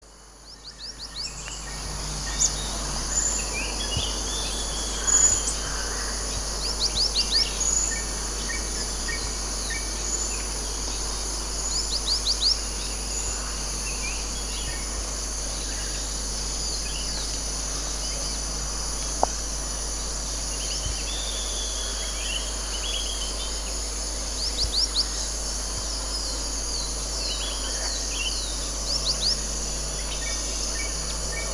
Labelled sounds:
Scarlet Minivet (Pericrocotus speciosus)
- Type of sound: male singing
- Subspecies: flammifer
- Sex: male
- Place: Banding Dam area, logging road, Perak, Malaysia
- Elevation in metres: 322
- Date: 2010-09-04 09:40
- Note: Male at top of tall tree